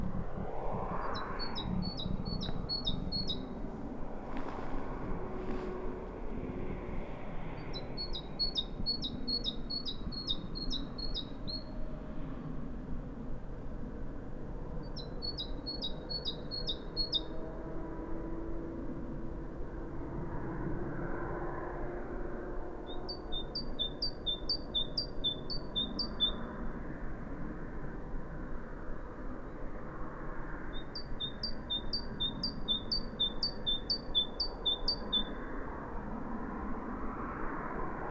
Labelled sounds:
Great Tit (Parus major)
- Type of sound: song
- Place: Fagne de Brackvenn (near Waimes), Liège, Région Wallonne, Belgium
- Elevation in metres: 600
- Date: 2023-03-06 16:00